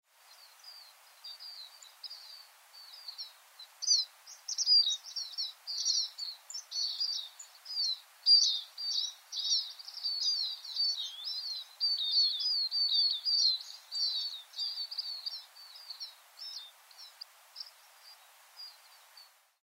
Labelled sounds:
Eurasian Siskin (Spinus spinus)
- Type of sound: flight call
- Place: Zeereep k34, Meijendel, Wassenaar, ZH, Netherlands
- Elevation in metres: 15
- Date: 2011-10-14 08:45
- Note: A flock of migrators. Filtered and amplified. [52.129, 4.308]